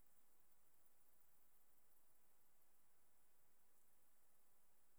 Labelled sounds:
Long-winged Conehead (Conocephalus fuscus)
- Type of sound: calling song
- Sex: male
- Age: adult
- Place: Plasmolen Riethorsterweg, Netherlands
- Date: 2020-08-29 21:08